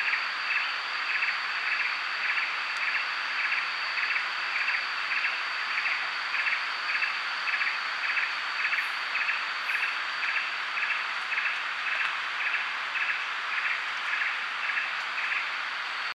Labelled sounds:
Yellow-eared Barbet (Psilopogon australis)
- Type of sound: song